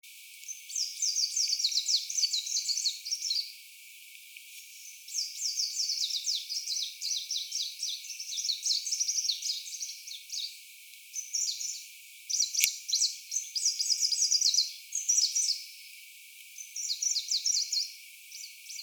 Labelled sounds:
Greenish Warbler (Phylloscopus trochiloides)
- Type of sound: song
- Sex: male
- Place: Cheboksary, gorod Cheboksary, Республика Чувашская - Чувашия, Russian Federation
- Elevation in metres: 190
- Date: 2014-07-03 10:30